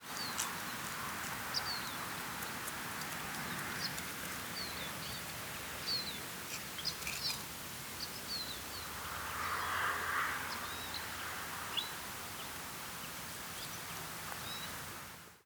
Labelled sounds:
Eurasian Siskin (Spinus spinus)
- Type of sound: call, flight call
- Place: Conceição de Tavira, Tavira, Faro, Portugal
- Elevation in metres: 70
- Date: 2019-12-31 16:41